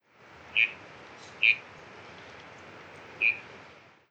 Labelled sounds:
Gadwall (Mareca strepera)
- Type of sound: call, song
- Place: Fårskäret, Nordmaling Municipality, Västerbottens län, Sweden
- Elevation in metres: 0
- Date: 2022-05-07 05:00